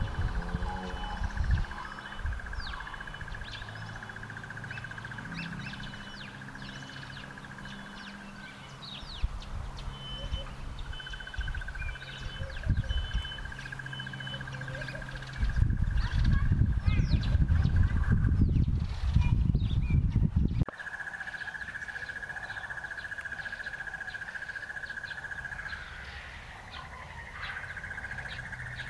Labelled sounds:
Crested Barbet (Trachyphonus vaillantii)
- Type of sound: call